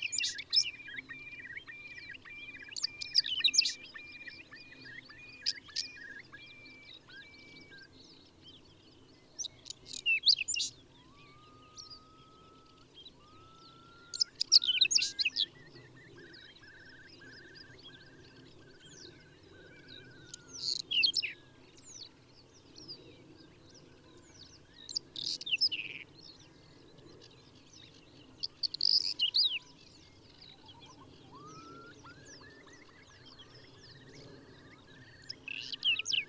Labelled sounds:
Whinchat (Saxicola rubetra)
- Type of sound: song